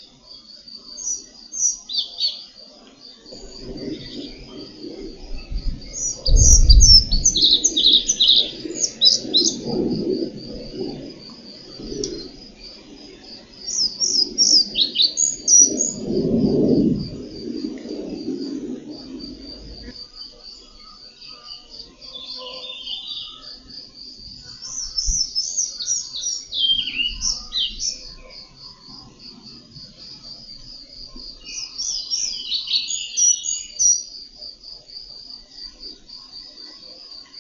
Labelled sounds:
Collared Flycatcher (Ficedula albicollis)